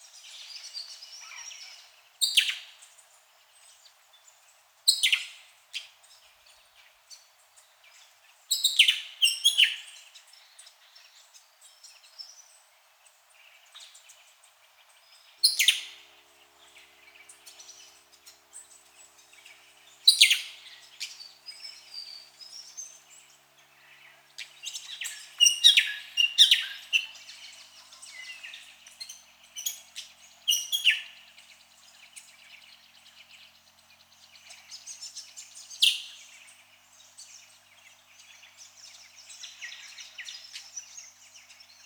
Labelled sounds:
Crescent Honeyeater (Phylidonyris pyrrhopterus)
- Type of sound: song